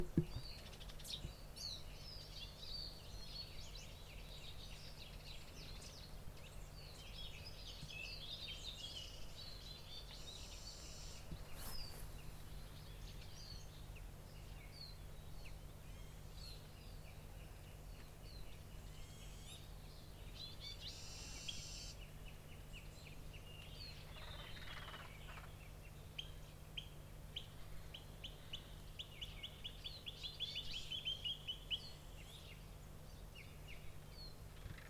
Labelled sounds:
Eurasian Siskin (Spinus spinus)
- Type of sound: call, song
- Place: Isle of Rum, Scotland, United Kingdom
- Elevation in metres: 10
- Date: 2021-06-23 07:40